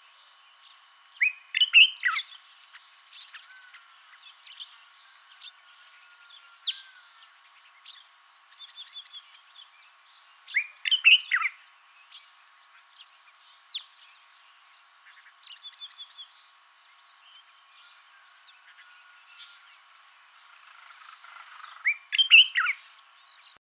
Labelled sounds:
African Red-eyed Bulbul (Pycnonotus nigricans)
- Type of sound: song